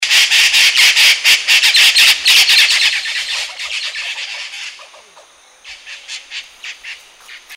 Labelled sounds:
White-fronted Amazon (Amazona albifrons)
- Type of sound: call
- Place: Guatemala Finca Patracinio, Retalhuleu, Guatemala
- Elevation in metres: 750
- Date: 2013-03-04 16:30